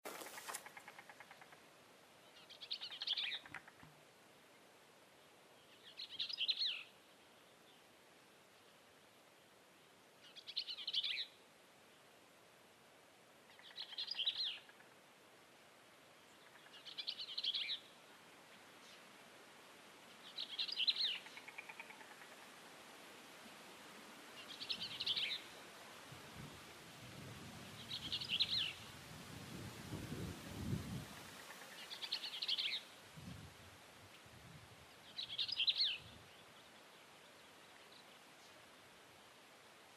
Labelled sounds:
Yellow-billed Cuckoo (Coccyzus americanus)
- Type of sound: call
- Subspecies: occidentalis
- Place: San Bernardino National Wildlife Refuge, Cochise County, Arizona, United States
- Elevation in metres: 1100
- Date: 2014-09-07 07:27